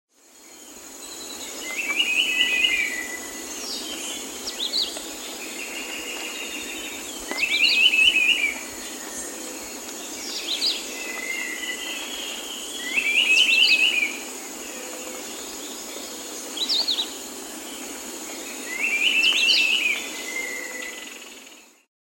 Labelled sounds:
Bright-rumped Attila (Attila spadiceus)
- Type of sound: call
- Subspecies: parambae
- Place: Esmeraldas: Playa de Oro, village and vicinity, Río Santiago, Ecuador
- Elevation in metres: 60